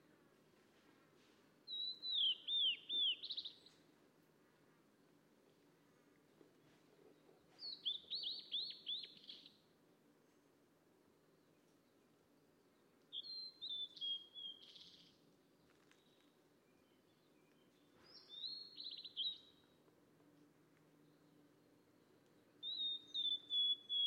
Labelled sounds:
Blue-and-white Flycatcher (Cyanoptila cyanomelana)
- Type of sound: song
- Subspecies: cyanomelana
- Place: Yamanaka Lake, Honshu, Japan
- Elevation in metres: 400
- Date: 2009-06-06 17:10
- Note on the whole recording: Includes strophe illustrated in Figure 4a of Leader and Carey, Forktail 28 (2012): 121-128